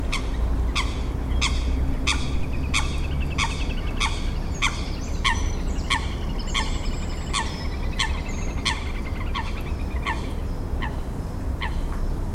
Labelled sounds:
Eurasian Coot (Fulica atra)
- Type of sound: song
- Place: Antwerpen, Antwerpen, Vlaams Gewest, Belgium
- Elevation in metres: 0
- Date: 2015-04-11 15:00